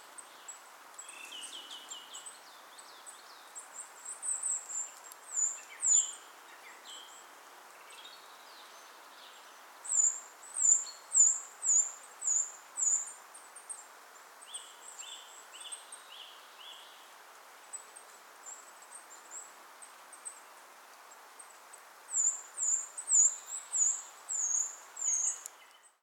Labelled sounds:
Eurasian Treecreeper (Certhia familiaris)